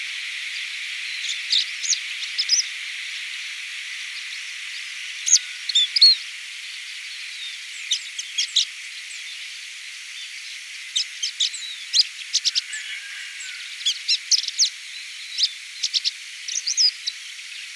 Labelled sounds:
Bengal Bush Lark (Mirafra assamica)
- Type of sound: song
- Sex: male
- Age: adult
- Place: fields near Bhalukpong, India
- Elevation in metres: 130
- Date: 2024-02-15 09:00
- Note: song given by a bird on the ground